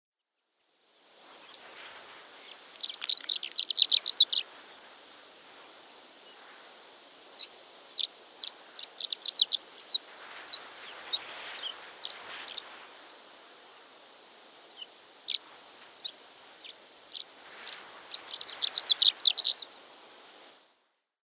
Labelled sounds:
Black Lark (Melanocorypha yeltoniensis)
- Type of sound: song
- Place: Korgalzhyn region, Akmola, Kazakhstan
- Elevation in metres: 316
- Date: 2013-05-05 13:15
- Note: Song while perched